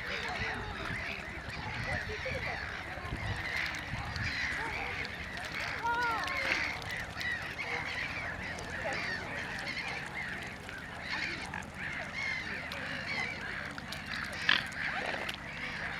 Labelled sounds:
Mute Swan (Cygnus olor)
- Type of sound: call